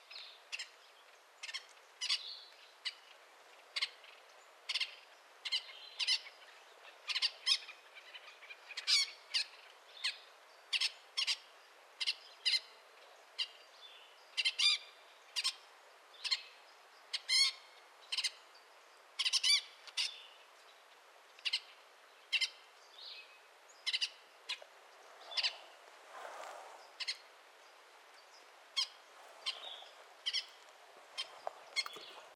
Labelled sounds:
Hooded Oriole (Icterus cucullatus)
- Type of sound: call